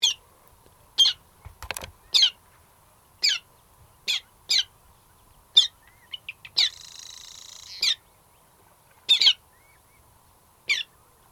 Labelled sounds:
Virginia Rail (Rallus limicola)
- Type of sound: alarm call, call
- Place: Catnip Reservoir, Washoe County, Nevada, United States
- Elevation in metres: 1800
- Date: 2020-07-10 10:00